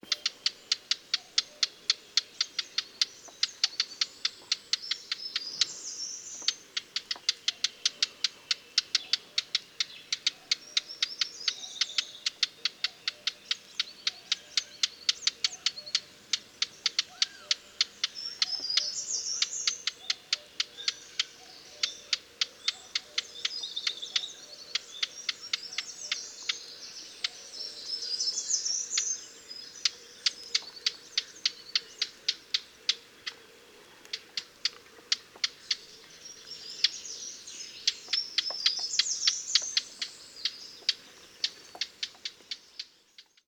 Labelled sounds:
Eastern Subalpine Warbler (Curruca cantillans)
- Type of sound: alarm call
- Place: PN de Monfrague, Extremadura, Spain
- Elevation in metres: 280
- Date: 2013-04-04 08:44